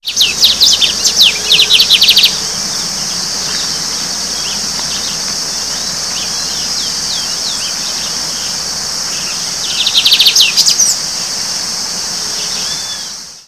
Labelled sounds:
Lined Seedeater (Sporophila lineola)
- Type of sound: song
- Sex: male
- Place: Monteiro Lobato, São Paulo state, Brazil
- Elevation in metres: 800
- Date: 2012-02-03 10:00